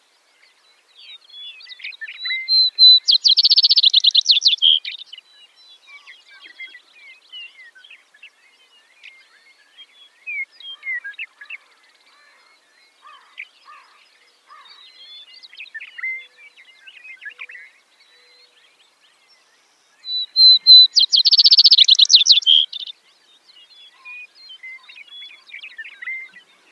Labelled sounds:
Vesper Sparrow (Pooecetes gramineus)
- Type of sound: song